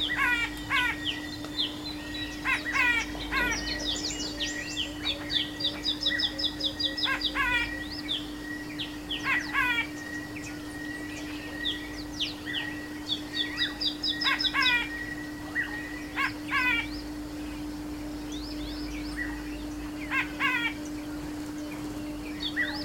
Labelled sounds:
Yellow-bellied Greenbul (Chlorocichla flaviventris)
- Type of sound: call